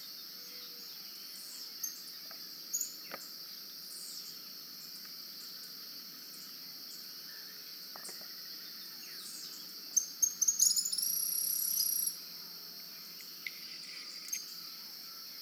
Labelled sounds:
Cattle Tyrant (Machetornis rixosa)
- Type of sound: song